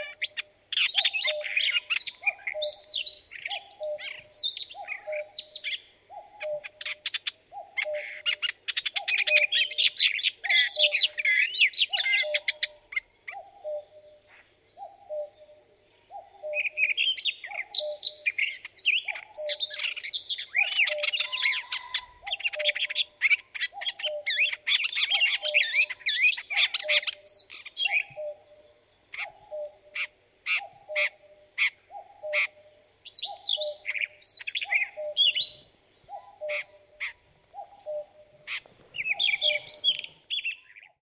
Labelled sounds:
Thick-billed Warbler (Arundinax aedon)
- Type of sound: song